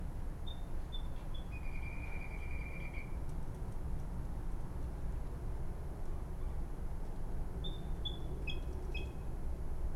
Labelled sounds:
Little Grebe (Tachybaptus ruficollis)
- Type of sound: nocturnal flight call
- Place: Dunkerque, Nord, Hauts-de-France, France
- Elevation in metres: 10
- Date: 2023-04-04 00:04